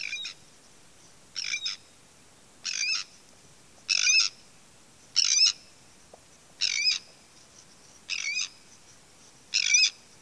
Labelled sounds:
Sandwich Tern (Thalasseus sandvicensis)
- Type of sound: nocturnal flight call